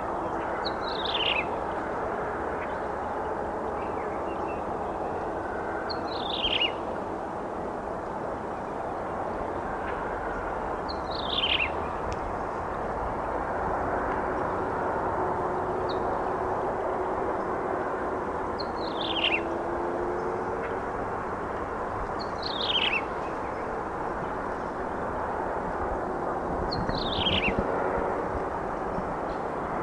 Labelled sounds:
Levaillant's Cisticola (Cisticola tinniens)
- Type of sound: call